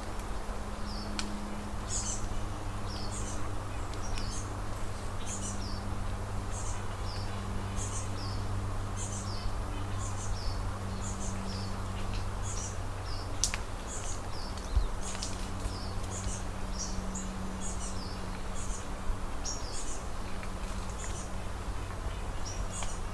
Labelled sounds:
Chestnut-backed Chickadee (Poecile rufescens)
- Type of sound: call